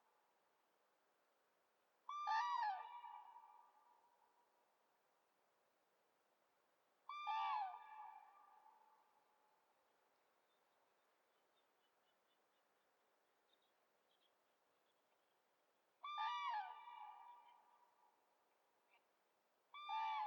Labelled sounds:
Common Crane (Grus grus)
- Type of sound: call